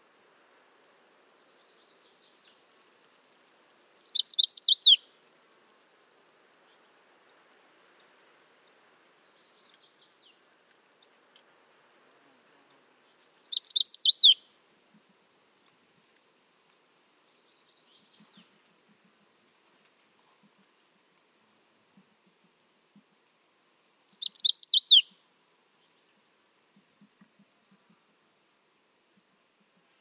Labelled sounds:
Magnolia Warbler (Setophaga magnolia)
- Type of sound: song